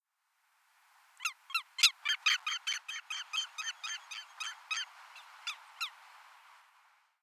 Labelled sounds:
Andean Lapwing (Vanellus resplendens)
- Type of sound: call, flight call
- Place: Visviri, Chile
- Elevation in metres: 4100
- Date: 2019-08-02 10:00